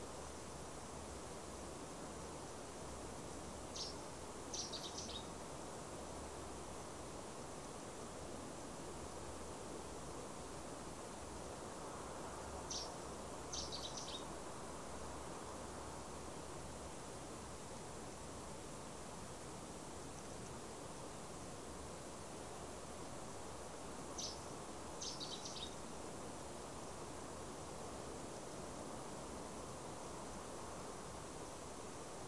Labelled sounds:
Cetti's Warbler (Cettia cetti)
- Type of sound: song